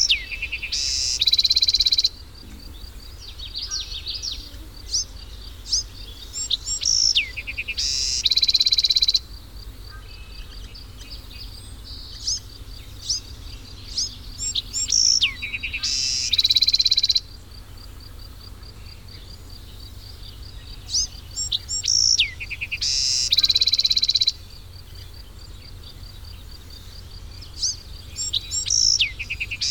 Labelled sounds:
Bewick's Wren (Thryomanes bewickii)
- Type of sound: song